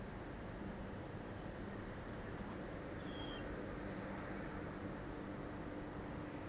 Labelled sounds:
Dunlin (Calidris alpina)
- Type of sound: nocturnal flight call
- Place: Moeskroen, Henegouwen, Waals Gewest, Belgium
- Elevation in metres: 40
- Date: 2021-03-29 01:00